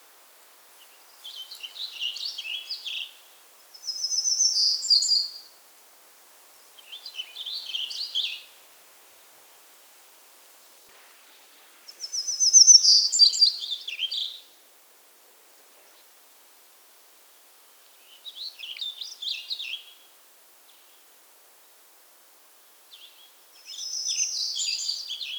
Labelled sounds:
Hermit Warbler (Setophaga occidentalis)
- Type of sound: song